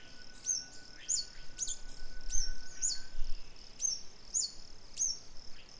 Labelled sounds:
Scale-throated Hermit (Phaethornis eurynome)
- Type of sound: song
- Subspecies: eurynome
- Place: PETP Jacarandá, Teresópolis, State of Rio de Janeiro, Brazil
- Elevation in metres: 1100
- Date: 2015-09-27 10:00